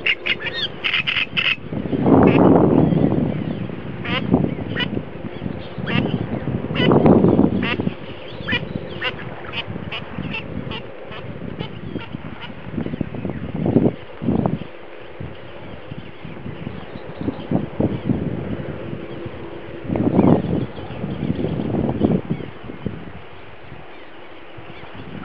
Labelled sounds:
Great Reed Warbler (Acrocephalus arundinaceus)
- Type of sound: song